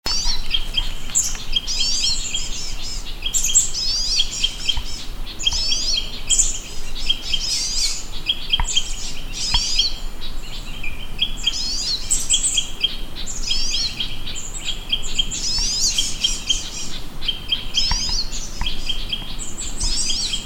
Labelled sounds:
Pine Siskin (Spinus pinus)
- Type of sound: call
- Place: Rocky Point Bird Observatory, Metchosin, Vancouver Island, BC, Canada
- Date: 2012-08-24 12:12
- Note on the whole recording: birds aggregated in Douglas-fir canopy Recorded on a Marantz PMD661 recorder using a Sennheiser ME66 microphone